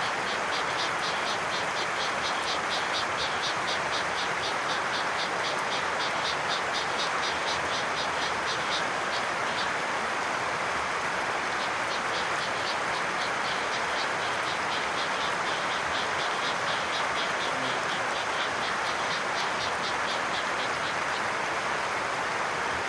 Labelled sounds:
Grass Wren (Cistothorus platensis)
- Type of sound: song